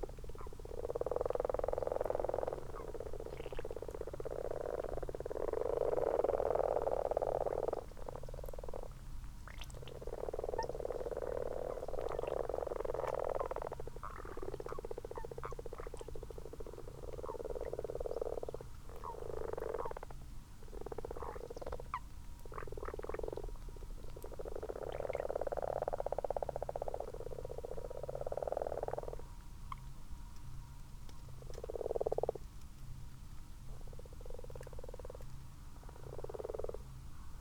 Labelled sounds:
Common Frog (Rana temporaria)
- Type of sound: advertisement call